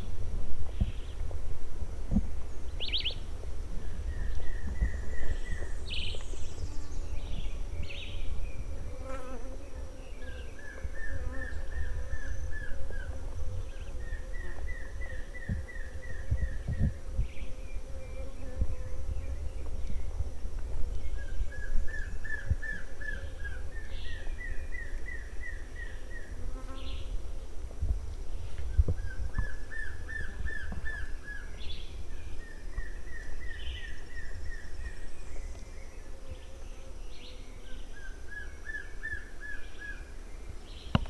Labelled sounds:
White-bearded Antshrike (Biatas nigropectus)
- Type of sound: song